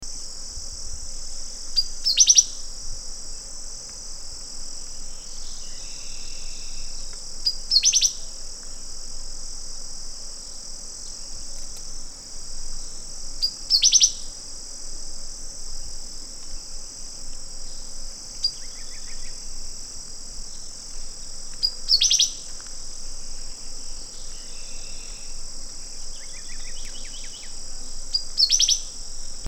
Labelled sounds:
Cabanis's Wren (Cantorchilus modestus)
- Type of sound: song
- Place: nr Boa Vista, La Concordia, Chiapas, Mexico
- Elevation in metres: 1400
- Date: 2015-03-15 10:38
- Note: [Thanks to Andrew Spencer for identification ]